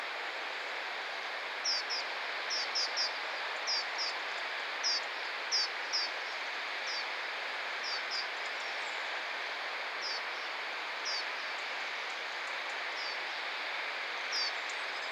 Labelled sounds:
Dunnock (Prunella modularis)
- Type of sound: call
- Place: Île-de-Sein, Finistère, Bretagne, France
- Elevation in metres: 0
- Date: 2019-10-06 09:00